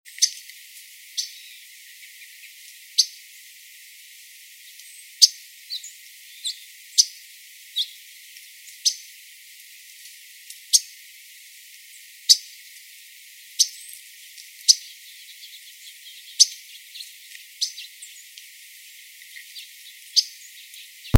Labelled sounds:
Audubon's Warbler (Setophaga auduboni)
- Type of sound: call
- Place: Home, Prescott, Yavapai, Arizona, United States
- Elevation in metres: 1700
- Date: 2012-11-05 11:30
- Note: Bird foraging in ponderosa pine in neighbor's yard